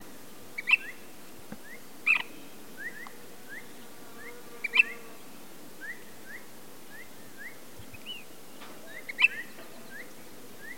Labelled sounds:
Ash-throated Flycatcher (Myiarchus cinerascens)
- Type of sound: call
- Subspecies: cinerascens
- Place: Bill Williams River NWR, Arizona, United States
- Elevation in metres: 150
- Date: 2013-03-22 07:50
- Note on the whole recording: "Pirrip" and other burry calls from a presumed breeding bird. Another individual singing and calling in the background